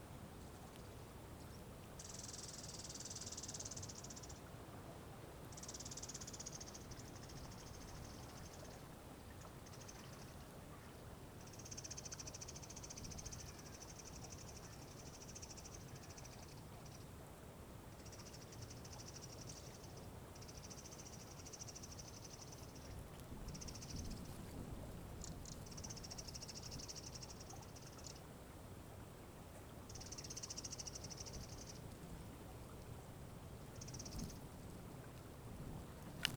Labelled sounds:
Cetti's Warbler (Cettia cetti)
- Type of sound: call
- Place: Genêts, Manche, Normandy, France
- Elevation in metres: 10
- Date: 2020-12-22 09:30
- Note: Dans la roselière